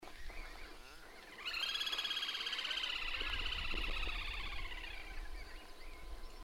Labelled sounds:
Little Grebe (Tachybaptus ruficollis)
- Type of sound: song
- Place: Verna IDC, South Goa, Goa, India
- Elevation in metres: 80
- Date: 2015-08-15 10:00
- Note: Saw pair swimming in a pond